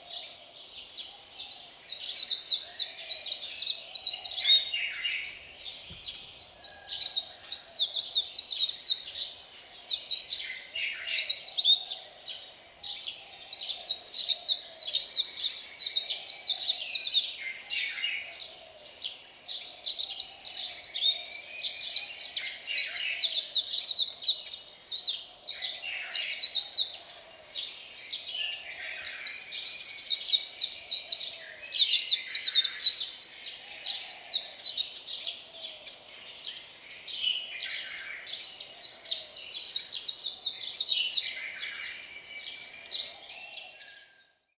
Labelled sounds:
Swinhoe's White-eye (Zosterops simplex)
- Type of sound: dawn song